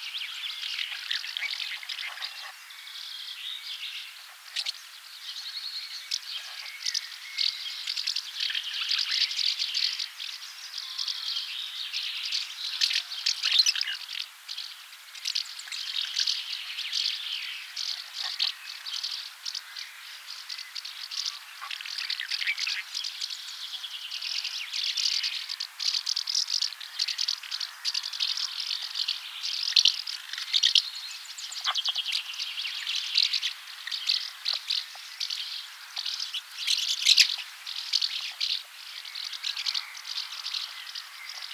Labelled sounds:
Common House Martin (Delichon urbicum)
- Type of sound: flight call